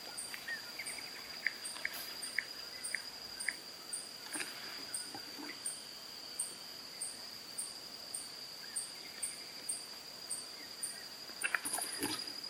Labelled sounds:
Turquoise Tanager (Tangara mexicana)
- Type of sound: call, song
- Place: Sinop, Cascalheiras - Mato Grosso, Brazil
- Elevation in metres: 340
- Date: 2022-09-18 6:37
- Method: in the hand